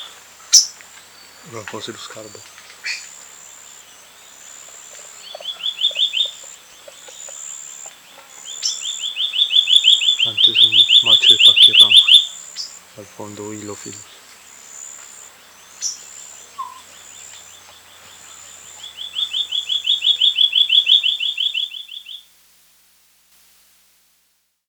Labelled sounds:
Scrub Greenlet (Hylophilus flavipes)
- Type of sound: song